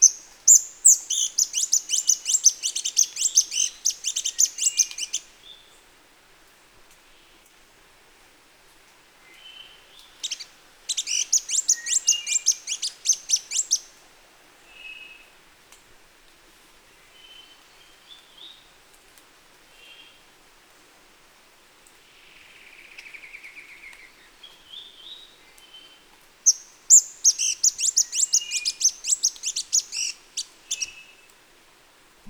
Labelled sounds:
Orange-crested Flycatcher (Myiophobus phoenicomitra)